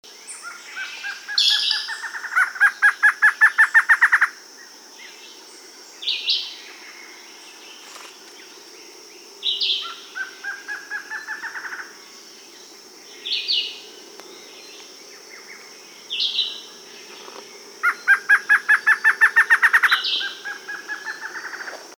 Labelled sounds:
Sooretama Slaty Antshrike (Thamnophilus ambiguus)
- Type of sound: song
- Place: Mata do Crasto, Município de Santa Luzia do Itanhy, Sergipe, Brazil
- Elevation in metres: 0
- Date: 2001-11-10 05:40
- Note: coastal humid forest - pair singing